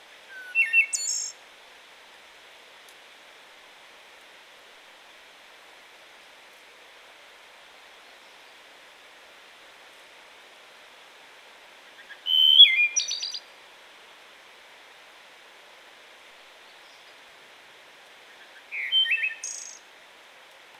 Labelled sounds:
Wood Thrush (Hylocichla mustelina)
- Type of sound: song